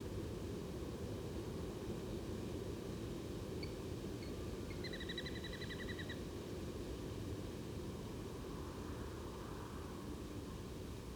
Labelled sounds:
Little Grebe (Tachybaptus ruficollis)
- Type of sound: nocturnal flight call
- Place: Knockabbey, Louth, County Louth, Ireland
- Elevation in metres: 40
- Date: 2023-05-01 02:30